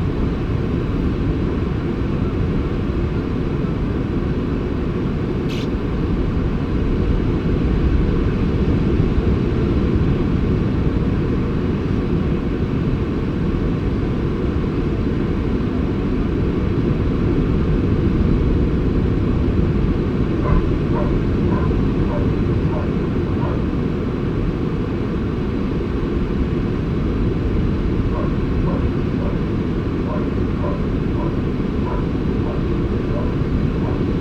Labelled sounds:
Sand Martin (Riparia riparia)